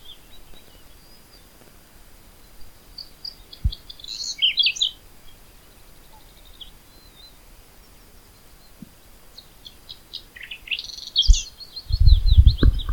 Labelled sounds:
Whinchat (Saxicola rubetra)
- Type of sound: song